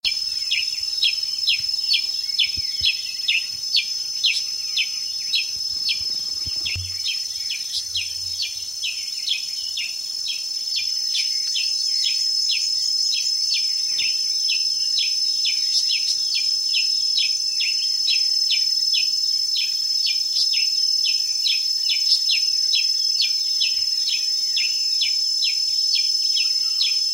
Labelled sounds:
Southern Grey-headed Sparrow (Passer diffusus)
- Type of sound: song
- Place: Grahamstown, Western District, Eastern Cape, South Africa
- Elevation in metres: 600
- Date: 2015-12-07 05:00
- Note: Bird heard singing in the dawn chorus in a suburban garden